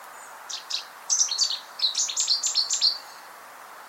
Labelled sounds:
Cetti's Warbler (Cettia cetti)
- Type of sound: song
- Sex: male
- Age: adult
- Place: Estuário do Âncora, Caminha, Viana do Castelo, Portugal
- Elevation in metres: 0
- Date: 2022-11-26 16:44